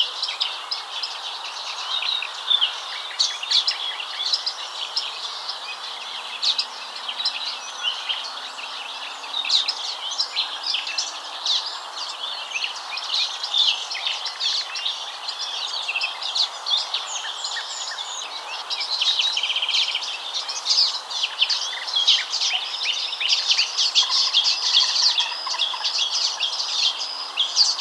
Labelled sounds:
Common Waxbill (Estrilda astrild)